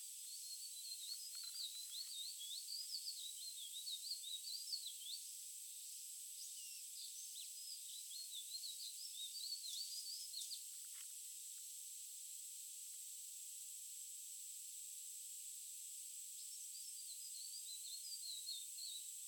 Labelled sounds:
Verditer Flycatcher (Eumyias thalassinus)
- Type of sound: call, song
- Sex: male
- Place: SAFE project, Sabah, Borneo, Malaysia
- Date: 2019-11-20 12:55
- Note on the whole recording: Beautiful sunny day, at a more forest-edgy area. Applied High Pass Filter (3000Hz, rolloff 36dB) to remove distortion noise from recording equipment; Amplification: 10dB